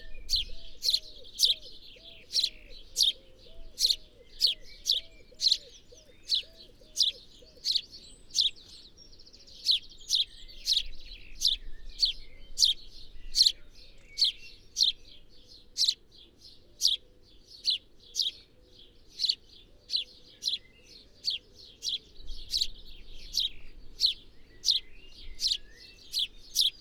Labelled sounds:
House Sparrow (Passer domesticus)
- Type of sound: song